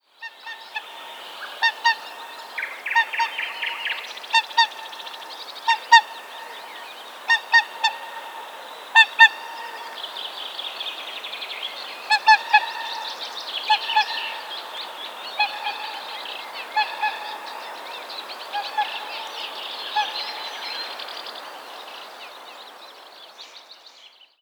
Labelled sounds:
Whooper Swan (Cygnus cygnus)
- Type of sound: flight call
- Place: Porvarinlahti, Helsinki, Uusimaa, Finland
- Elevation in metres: 0
- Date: 2020-05-21 06:30